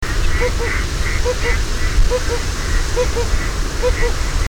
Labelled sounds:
Oriental Cuckoo (Cuculus optatus)
- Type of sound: song
- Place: Happy Island, Hebei, China
- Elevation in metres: 10